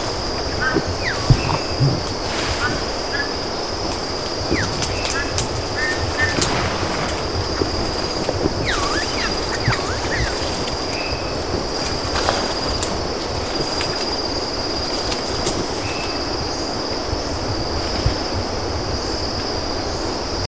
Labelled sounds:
Rufous-vented Laughingthrush (Pterorhinus gularis)
- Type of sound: call